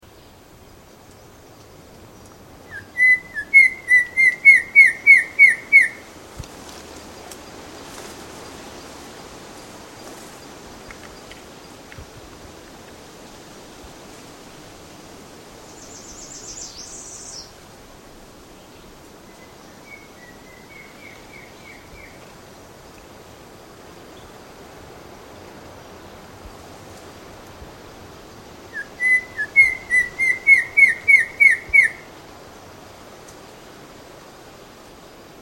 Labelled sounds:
White-browed Antpitta (Hylopezus ochroleucus)
- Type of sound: song
- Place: Caetité, state of Bahia, 5 Km south from Brejinho das Ametistas, Brazil
- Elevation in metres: 950
- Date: 2014-01-18 09:30